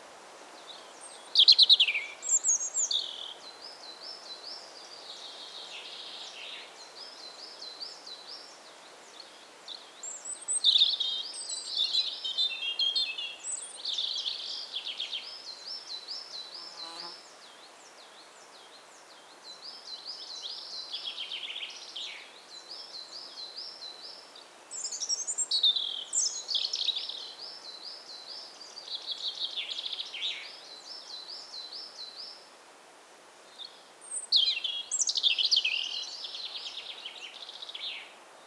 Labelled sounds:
European Robin (Erithacus rubecula)
- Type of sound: song